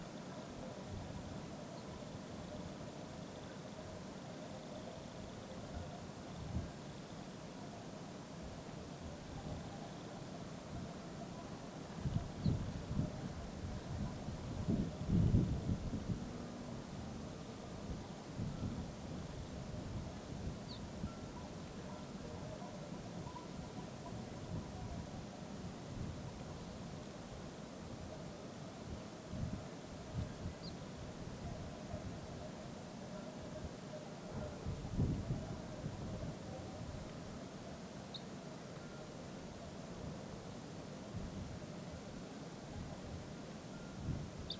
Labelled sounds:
Ortolan Bunting (Emberiza hortulana)
- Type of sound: nocturnal flight call
- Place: Arrondissement de Prades (near Saint-Pierre-dels-Forçats), Pyrénées-Orientales, Occitanie, France
- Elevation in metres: 1600
- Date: 2021-08-28 02:00
- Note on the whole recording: 11 calls of (presumably) a single individual